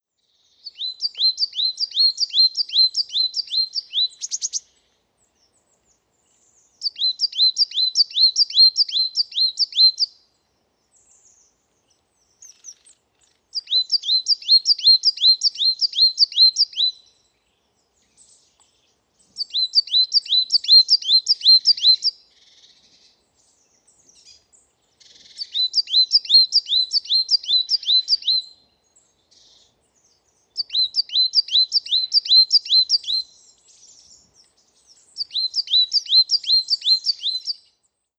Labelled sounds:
Coal Tit (Periparus ater)
- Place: Bådahällan, Umeå Municipality, Västerbotten County, Sweden
- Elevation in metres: 0
- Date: 2023-02-02 09:00